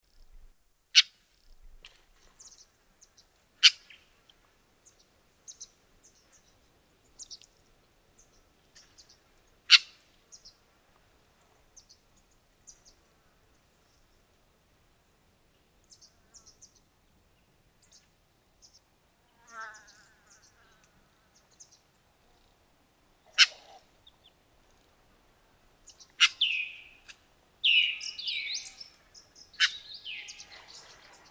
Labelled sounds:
Yellow-tufted Honeyeater (Lichenostomus melanops)
- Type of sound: call
- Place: Greater Bendigo National Park--Old Distillery Dam, Victoria, Australia
- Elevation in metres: 180
- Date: 2016-01-18 15:45
- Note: calls in response to playback from a bird visiting a tall flowering tree in fairly open, dry forest